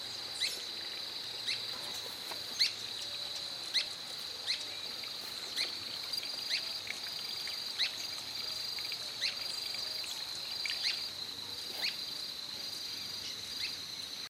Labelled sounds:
Rusty-backed Spinetail (Cranioleuca vulpina)
- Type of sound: alarm call
- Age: adult
- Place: Caturaí-Goiás Rio dos peixes, Brazil
- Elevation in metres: 700
- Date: 2023-05-07 7:49
- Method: in the hand